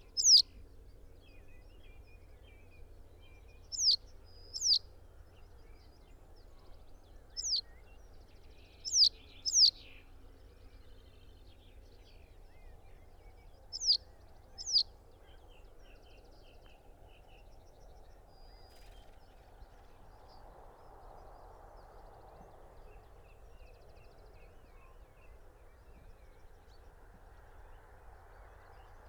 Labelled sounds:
Common Reed Bunting (Emberiza schoeniclus)
- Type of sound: call